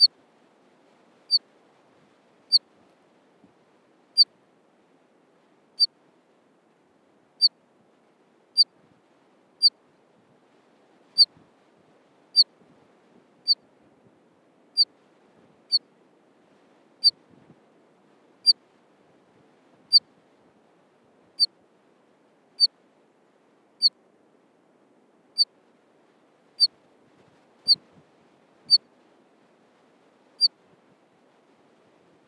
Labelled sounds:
Northern Wheatear (Oenanthe oenanthe)
- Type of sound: call